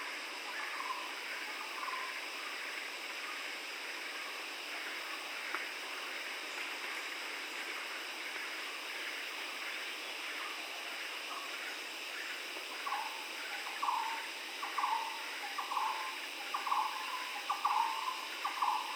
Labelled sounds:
Black-browed Barbet (Psilopogon oorti)
- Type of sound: song